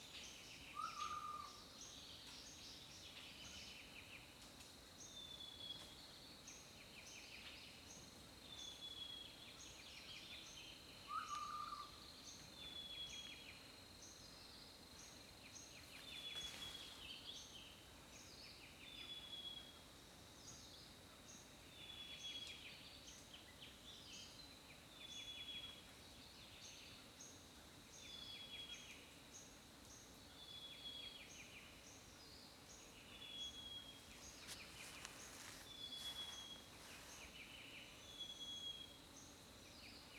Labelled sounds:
Streak-breasted Scimitar Babbler (Pomatorhinus ruficollis)
- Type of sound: call
- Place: Ming Feng boardwalk trail at Jianfengling, Hainan Sheng, China
- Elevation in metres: 950
- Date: 2023-03-13 10:00